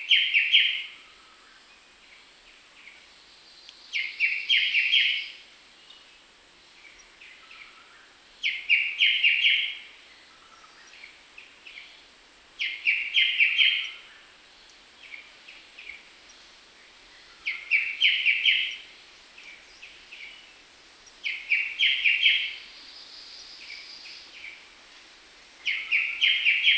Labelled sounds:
Blyth's Shrike-babbler (Pteruthius aeralatus)
- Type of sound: song